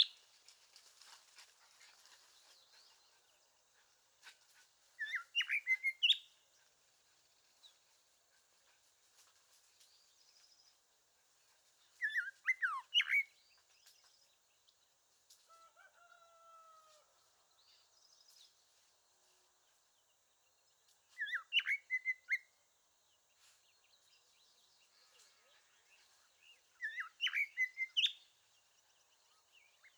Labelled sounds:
Blue Mockingbird (Melanotis caerulescens)
- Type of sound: song